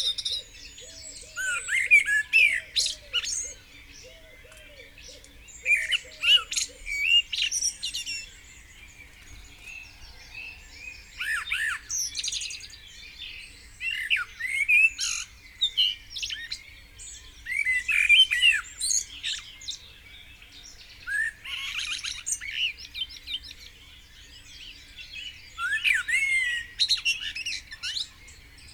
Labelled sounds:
Common Blackbird (Turdus merula)
- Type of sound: song